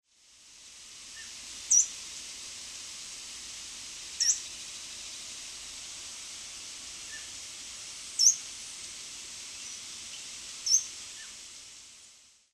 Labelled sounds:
Planalto Hermit (Phaethornis pretrei)
- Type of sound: call
- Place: Rio Verde, Rio Verde, Goiás, Brazil
- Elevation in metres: 750
- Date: 2014-10-28 17:00